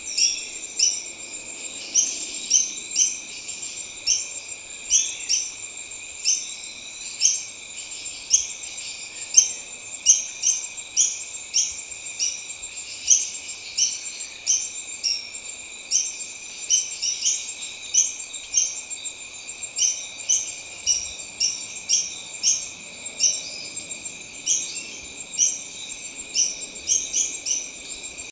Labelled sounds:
Seven-colored Tanager (Tangara fastuosa)
- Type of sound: canto